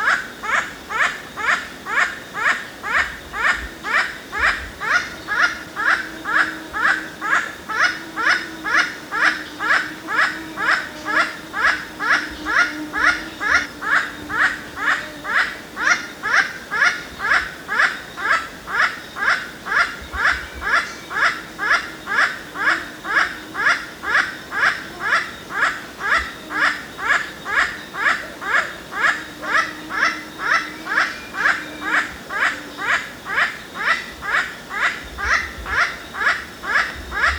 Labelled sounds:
Groove-billed Toucanet (Aulacorhynchus sulcatus)
- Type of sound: call